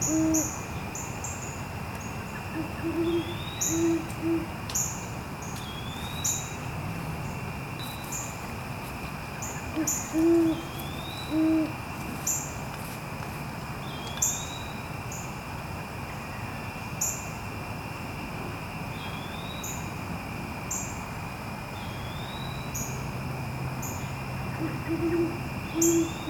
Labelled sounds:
Great Horned Owl (Bubo virginianus)
- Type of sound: call